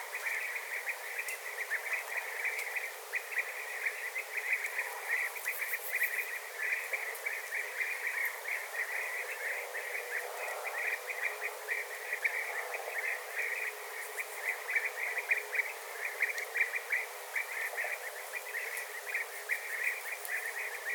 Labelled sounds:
European Bee-eater (Merops apiaster)
- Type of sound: flight call